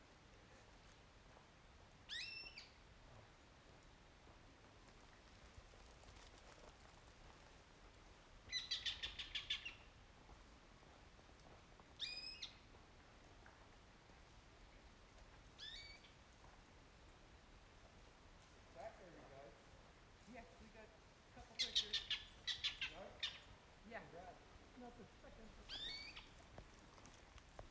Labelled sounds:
Eared Quetzal (Euptilotis neoxenus)
- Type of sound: call
- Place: San Simon, Cochise County, Arizona, United States
- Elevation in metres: 1700
- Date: 2020-06-09 19:07